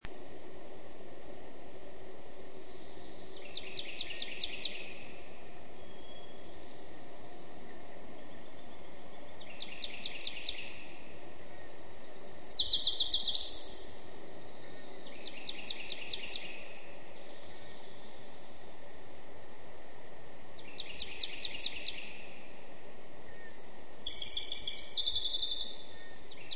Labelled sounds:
Bachman's Sparrow (Peucaea aestivalis)
- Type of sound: song
- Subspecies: illinoensis
- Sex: male, uncertain
- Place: Angelina National Forest, United States
- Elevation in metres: 110
- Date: 2022-03-02 07:42